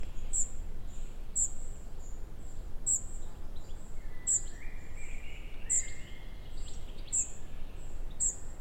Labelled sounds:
Spotted Flycatcher (Muscicapa striata)
- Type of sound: begging call
- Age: juvenile
- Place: Gmina Komańcza, Sanok County, Województwo podkarpackie, Poland
- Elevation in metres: 550
- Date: 2018-06-25 15:00
- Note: ca. 4 juv on branches, same as XC425754